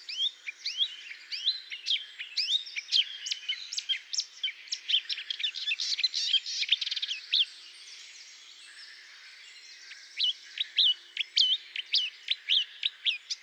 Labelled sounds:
Marsh Warbler (Acrocephalus palustris)